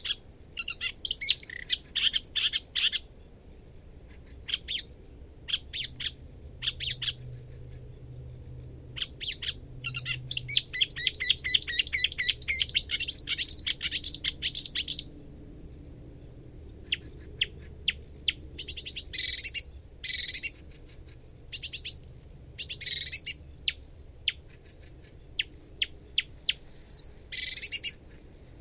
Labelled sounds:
Marsh Warbler (Acrocephalus palustris)
- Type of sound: song